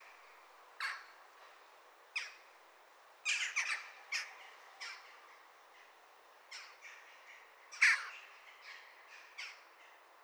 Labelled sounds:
Western Jackdaw (Coloeus monedula)
- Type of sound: call
- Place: Eglise St Houardon Landerneau, Finistère, Bretagne, France
- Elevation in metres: 10
- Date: 2024-01-18 07:44
- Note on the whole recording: city noise. the roost is front of the church in a tree